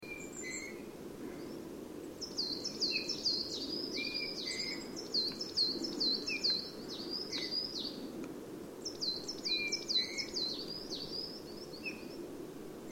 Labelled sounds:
Eurasian Bullfinch (Pyrrhula pyrrhula)
- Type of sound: Periparus ater, song
- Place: Allevard, Isère, Auvergne-Rhône-Alpes, France
- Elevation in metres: 1100
- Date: 2019-03-23 11:00